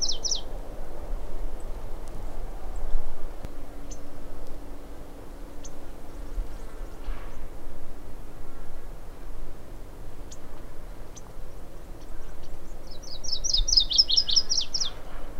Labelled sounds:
Virginia's Warbler (Leiothlypis virginiae)
- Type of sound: song